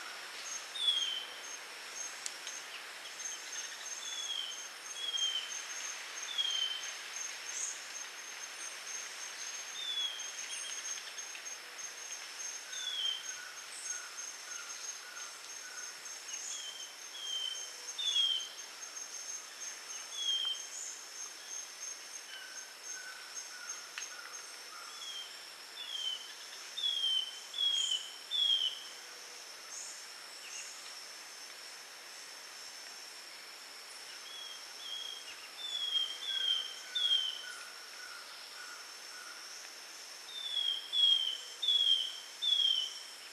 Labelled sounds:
Alagoas Antwren (Myrmotherula snowi)